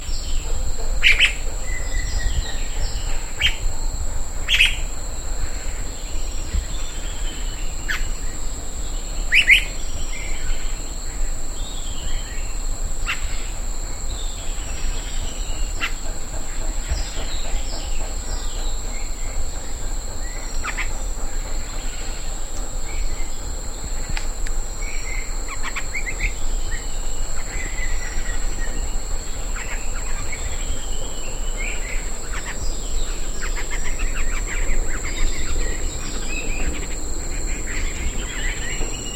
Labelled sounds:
Greater Necklaced Laughingthrush (Pterorhinus pectoralis)
- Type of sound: call
- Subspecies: picticollis
- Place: Guangdong province, Nan Kun Shan, China
- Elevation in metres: 550
- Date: 2011-07-03